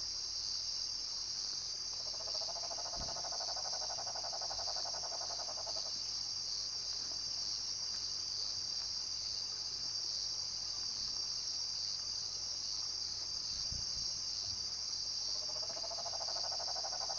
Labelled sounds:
Long-tufted Screech Owl (Megascops sanctaecatarinae)
- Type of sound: song